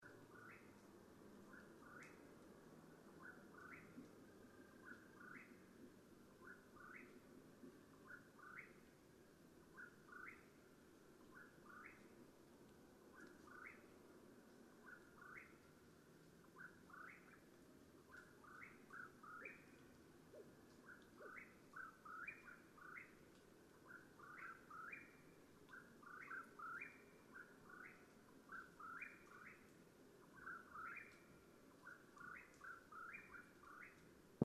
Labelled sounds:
Mexican Whip-poor-will (Antrostomus arizonae)
- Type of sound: Song
- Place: Cerro del Huitepec, San Cristobal de las Casas, Chiapas, Mexico
- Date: 2010-01-19 5:50